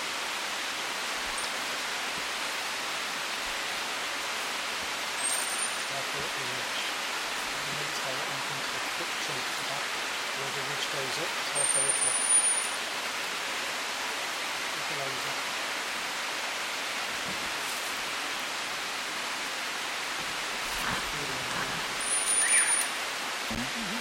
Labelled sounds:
Timor Stubtail (Urosphena subulata)
- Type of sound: song